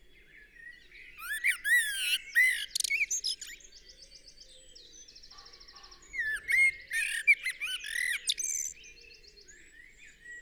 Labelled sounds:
Common Blackbird (Turdus merula)
- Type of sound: song